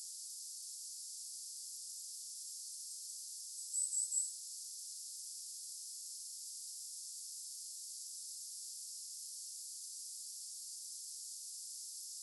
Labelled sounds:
Goldcrest (Regulus regulus)